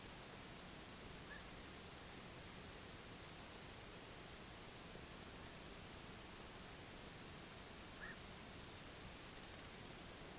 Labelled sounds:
Black-crowned Night Heron (Nycticorax nycticorax)
- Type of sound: nocturnal flight call
- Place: EIN Alta Garrotxa - Collada Fonda, Spain
- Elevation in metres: 1300
- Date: 2020-08-17 23:18